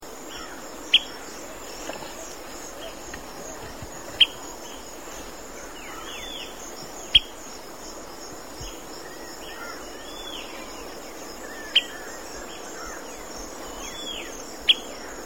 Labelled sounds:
Alder Flycatcher (Empidonax alnorum)
- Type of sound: call
- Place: Ibasiriri, Izozog, Santa Cruz, Bolivia
- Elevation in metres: 400
- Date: 1995-02-20 7:30
- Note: Between the village and the river. Green (in March, the rainy season), but with sandy soil